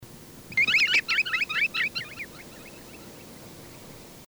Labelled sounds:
Rufous-bellied Seedsnipe (Attagis gayi)
- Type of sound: call
- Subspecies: simonsi
- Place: Pasco: Pampa Pucacocha, Peru
- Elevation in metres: 4500
- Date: 1983-11-12